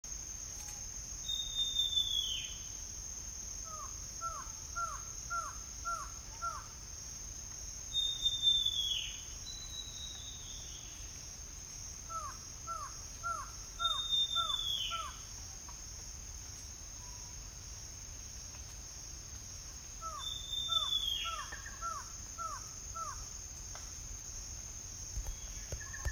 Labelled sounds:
White-shouldered Antshrike (Thamnophilus aethiops)
- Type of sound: song
- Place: Centro de Investigación y Conservación de Río Los Amigos (CICRA), Peru
- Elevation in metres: 260
- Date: 2018-06-23 07:30